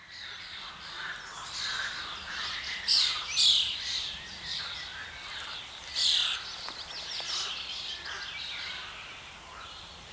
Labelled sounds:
Common Starling (Sturnus vulgaris)
- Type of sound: begging call, call
- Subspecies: vulgaris
- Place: Crassy, Divonne, Ain, France
- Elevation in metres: 460
- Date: 2014-05-02 09:00